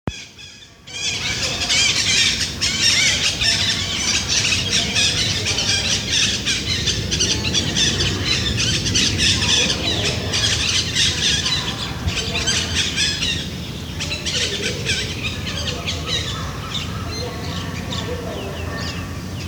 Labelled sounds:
Red-breasted Parakeet (Psittacula alexandri)
- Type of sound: call, song
- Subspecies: fasciata
- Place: Tambon Bang Sri Muang, Amphoe Mueang Nonthaburi, Chang Wat Nonthaburi, Thailand
- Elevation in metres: 0
- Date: 2017-12-21 14:30
- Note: 20+individuals.Confirmed by local woman that here is natutal breeding ground.While their call is typical of the species,this group seems to developed their unique song by imitated the drumbeat sound from nearby school's marching band.The song is quite contagious